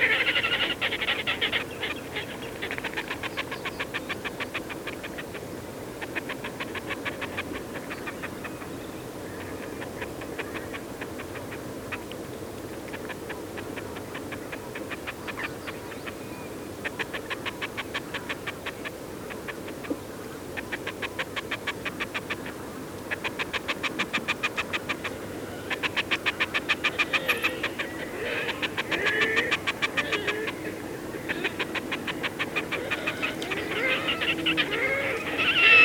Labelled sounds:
Red-necked Grebe (Podiceps grisegena)
- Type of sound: song